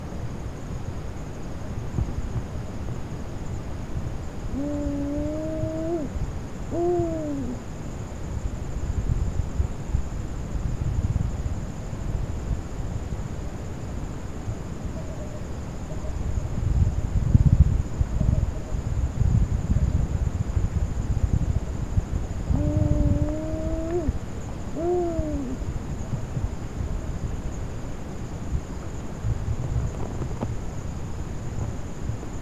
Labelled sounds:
Arabian Eagle-Owl (Bubo milesi)
- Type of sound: call
- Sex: male
- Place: Industrial City, Abu ʽArish, Jazan Province, Saudi Arabia
- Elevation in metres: 170
- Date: 2023-07-05 20:30